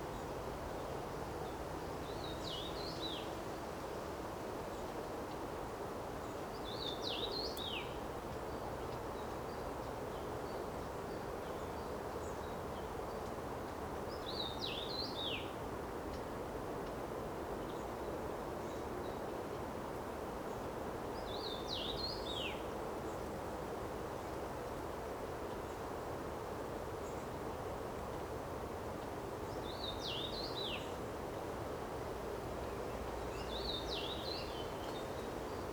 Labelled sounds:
Common Rosefinch (Carpodacus erythrinus)
- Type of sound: song